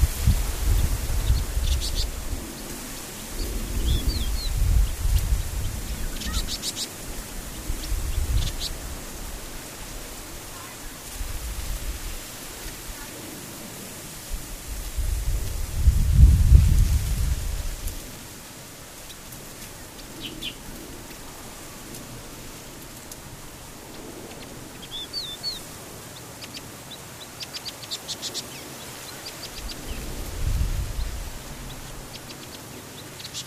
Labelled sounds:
Vinous-throated Parrotbill (Sinosuthora webbiana)
- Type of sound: call